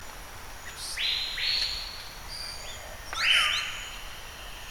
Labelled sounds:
Screaming Piha (Lipaugus vociferans)
- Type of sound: call
- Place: Carajás, Aguas Claras area, Pará, Brazil
- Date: 2005-01-13 08:30
- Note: ID certainty 100%. (Archiv. tape 353 side A track 33 seq. B)